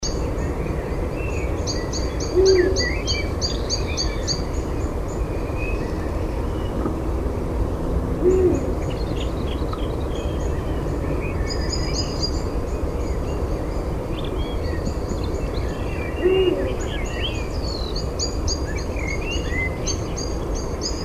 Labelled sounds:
Eurasian Eagle-Owl (Bubo bubo)
- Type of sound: song
- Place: Serle, Provincia di Brescia, Lombardia, Italy
- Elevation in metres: 600
- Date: 2017-02-25 18:21